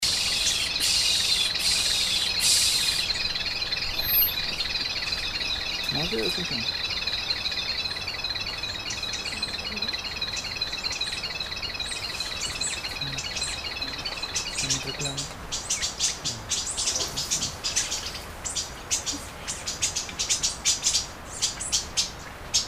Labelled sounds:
Rufous Wren (Cinnycerthia unirufa)
- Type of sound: song
- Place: Aurora Alta_Bogota, Colombia
- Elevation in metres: 2500
- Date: 2008-12-20 08:00